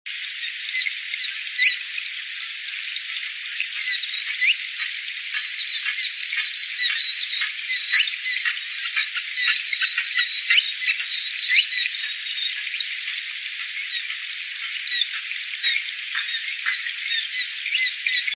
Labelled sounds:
Grey-banded Mannikin (Lonchura vana)
- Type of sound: call
- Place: Anggi Lakes, Arfak Mountains, West Papua, Indonesia
- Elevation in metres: 2000
- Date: 2017-08-07 16:00
- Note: A handful of birds calling in a small shrub - part of a large flock containing 100+ individuals